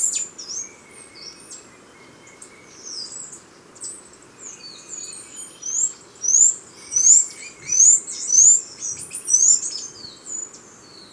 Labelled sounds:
Black-capped Hemispingus (Kleinothraupis atropileus)
- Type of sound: dawn song